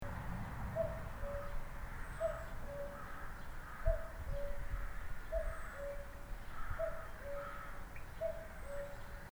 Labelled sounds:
Common Cuckoo (Cuculus canorus)
- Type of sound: call
- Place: Weisdale, Shetland Islands, Scotland, United Kingdom
- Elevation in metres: 50
- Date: 2022-05-20 08:00
- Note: Calls from bird in mixed woodland